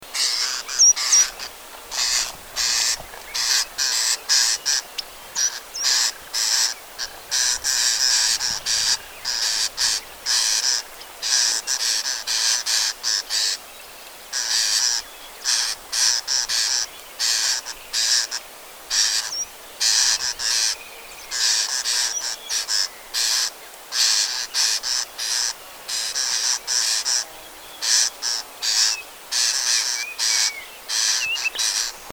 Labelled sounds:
Churring Cisticola (Cisticola njombe)
- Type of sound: alarm call
- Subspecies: mariae
- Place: Malawi-Zambia border nr Chelinda, grasslands, Nyika NP, Chitipa, Northern Region, Malawi
- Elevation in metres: 2200
- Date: 2015-12-02 11:45